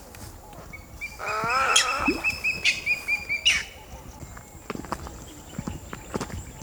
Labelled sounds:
Senegal Thick-knee (Burhinus senegalensis)
- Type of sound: song
- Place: Farasuto Forest, Gambia
- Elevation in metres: 0
- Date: 2018-10-20 09:33